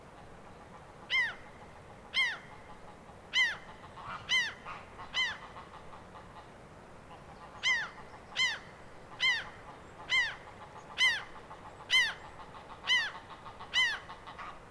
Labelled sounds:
Common Gull (Larus canus)
- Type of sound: call
- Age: adult
- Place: Kinloch, Isle of Rum, Scotland, United Kingdom
- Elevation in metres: 10
- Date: 2021-04-04 10:08